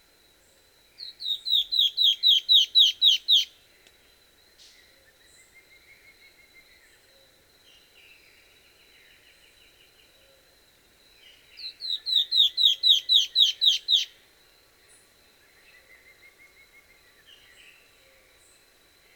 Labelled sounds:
Star-throated Antwren (Rhopias gularis)
- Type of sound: song